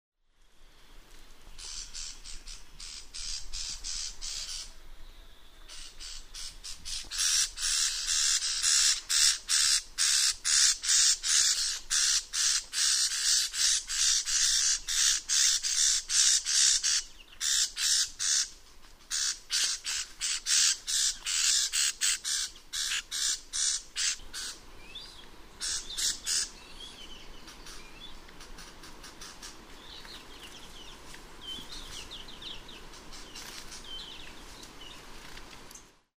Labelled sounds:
Common Newtonia (Newtonia brunneicauda)
- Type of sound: call
- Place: Bemanevika, Mahajanga, Madagascar
- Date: 2012-10-06 10:00
- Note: Scolding call